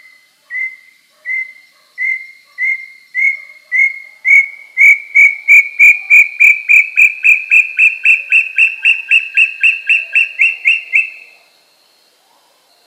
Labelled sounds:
Brown Tinamou (Crypturellus obsoletus)
- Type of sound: song